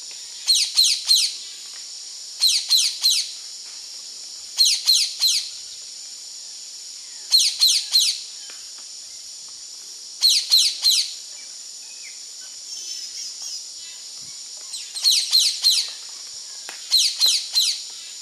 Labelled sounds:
Blue-rumped Parrot (Psittinus cyanurus)
- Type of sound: call